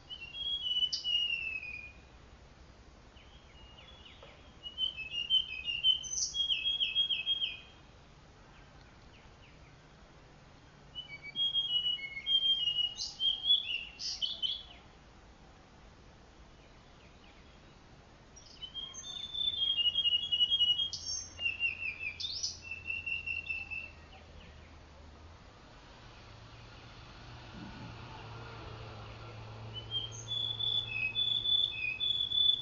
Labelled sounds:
Chinese Blue Flycatcher (Cyornis glaucicomans)
- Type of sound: song